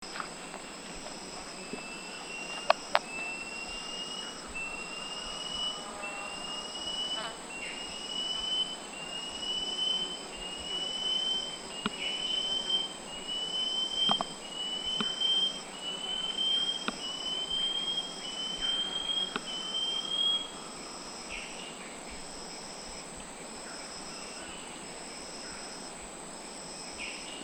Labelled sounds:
Banded Antbird (Dichrozona cincta)
- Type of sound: song
- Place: Cujubim, Rondônia, Brazil
- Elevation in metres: 110
- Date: 2014-11-09 08:00
- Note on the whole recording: FCF1152 - Fonoteca Casa da Floresta